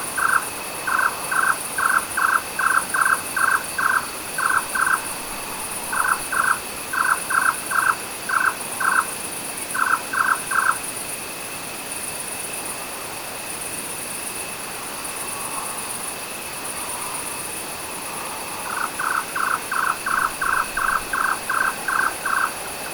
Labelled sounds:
Red-necked Nightjar (Caprimulgus ruficollis)
- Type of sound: song